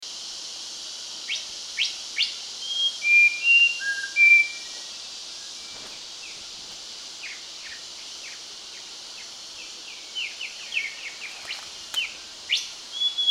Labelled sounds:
Melodious Babbler (Malacopteron palawanense)
- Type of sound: song
- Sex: male
- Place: Palawan; Iwahig, Philippines
- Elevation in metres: 80
- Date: 2010-04-24
- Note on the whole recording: Probably same bird as XC269408